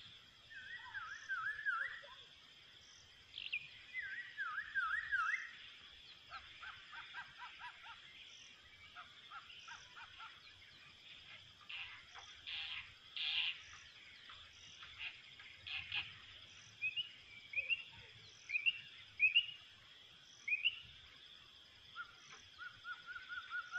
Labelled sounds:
Rüppell's Robin-Chat (Cossypha semirufa)
- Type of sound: imitation